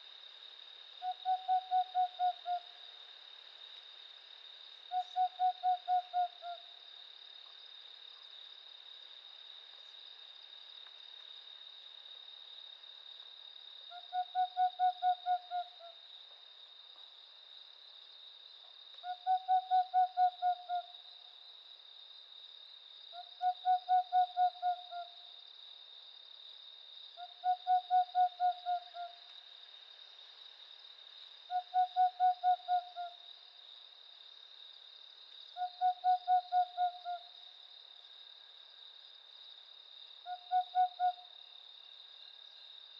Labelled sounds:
Whiskered Screech Owl (Megascops trichopsis)
- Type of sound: song